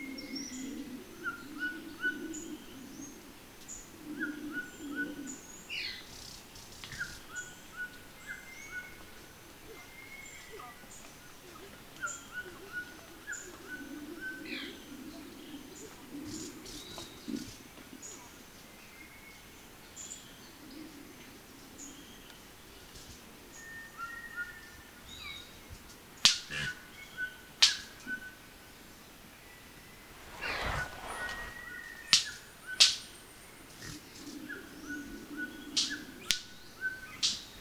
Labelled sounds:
White-bearded Manakin (Manacus manacus)
- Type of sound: call